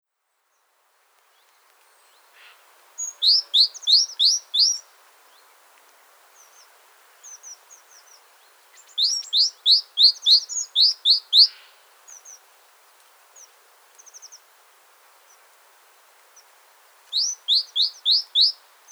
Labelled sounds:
Great Tit (Parus major)
- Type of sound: call
- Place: Naturpark Stromberg-Heuchelberg, Baden-Württemberg, Germany
- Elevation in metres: 220
- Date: 2014-09-20
- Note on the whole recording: Few bushes and trees, surrounded by farmland. Late morning